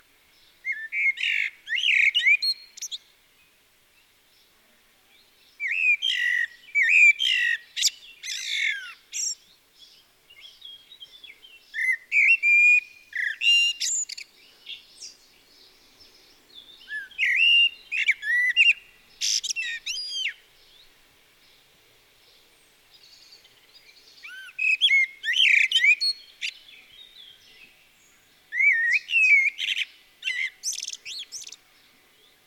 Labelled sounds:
Common Blackbird (Turdus merula)
- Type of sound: song
- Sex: male
- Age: adult
- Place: Bernissart, Hainaut, Wallonie, Belgium
- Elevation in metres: 20
- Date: 2020-05-09 20:00
- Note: +20dB, HP Filter 1000Hz, -6dB. Telinga Pro 5 + Mixpre 3